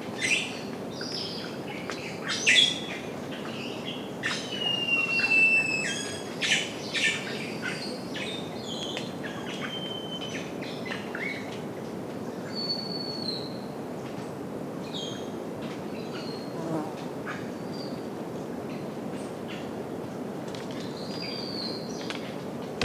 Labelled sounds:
Red-bellied Grackle (Hypopyrrhus pyrohypogaster)